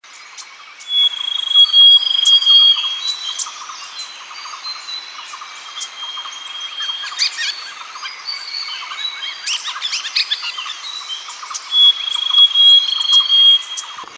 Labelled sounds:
Black-headed Sibia (Heterophasia desgodinsi)
- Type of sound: song
- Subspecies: robinsoni
- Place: Ta Nung Valley, Vietnam
- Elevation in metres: 1400
- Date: 2009-02-18